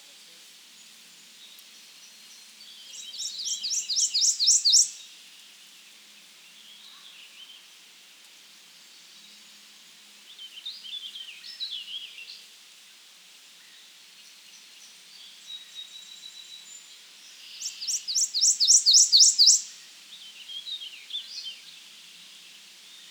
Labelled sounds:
Prothonotary Warbler (Protonotaria citrea)
- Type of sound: song